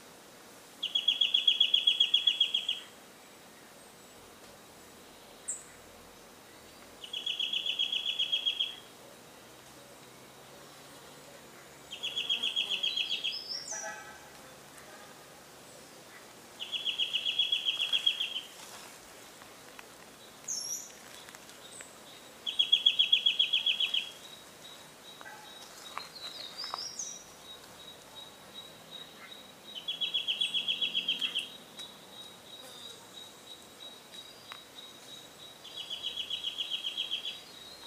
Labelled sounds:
Trilling Gnatwren (Ramphocaenus melanurus)
- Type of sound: song
- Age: adult
- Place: Maceió, Maceió, Alagoas, Brazil
- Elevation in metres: 40
- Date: 2022-01-08 08:01